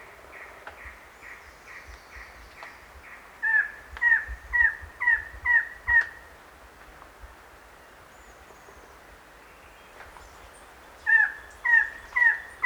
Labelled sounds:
Uniform Antshrike (Thamnophilus unicolor)
- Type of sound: song